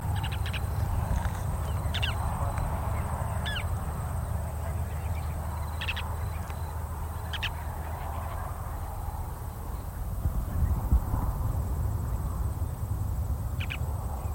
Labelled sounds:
Ruddy Turnstone (Arenaria interpres)
- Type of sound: flight call
- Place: Robert Findlay Wildlife Reserve (near Miranda), New Zealand
- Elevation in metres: 0
- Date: 2020-01-19 12:00